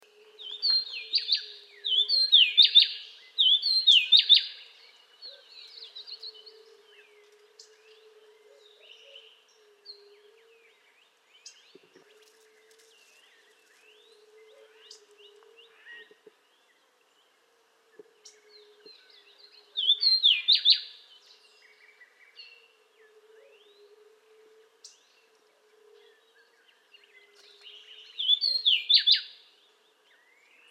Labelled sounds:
Happy Wren (Pheugopedius felix)
- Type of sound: song
- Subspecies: pallidus
- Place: Panuco Road, Sinaloa, Mexico
- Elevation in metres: 600
- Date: 2019-04-22 07:48
- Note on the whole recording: Individual No 2 recorded on this date (other is XC502052)